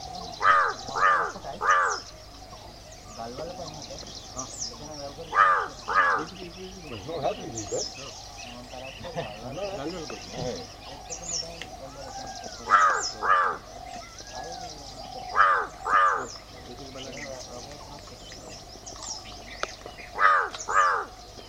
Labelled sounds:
Indian Jungle Crow (Corvus culminatus)
- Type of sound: call
- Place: Udewalawa NP, Moneragala, Uva Province, Sri Lanka
- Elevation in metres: 100
- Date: 2017-03-24 11:00